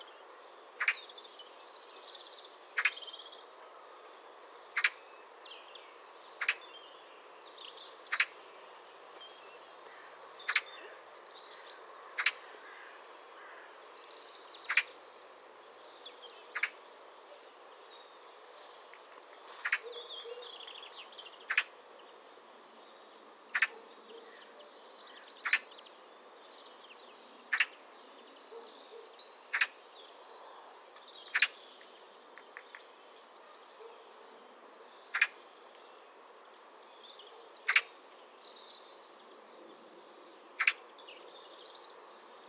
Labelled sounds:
Eurasian Magpie (Pica pica)
- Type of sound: call
- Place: Plélan-le-Grand, Ille-et-Vilaine, Bretagne, France
- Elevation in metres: 100
- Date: 2021-02-21 12:38
- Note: Tascam DR05 and Dodotronic parabole. Roosted